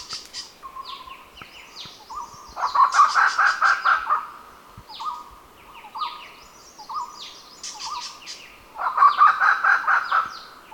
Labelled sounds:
Grey Peacock-Pheasant (Polyplectron bicalcaratum)
- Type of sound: call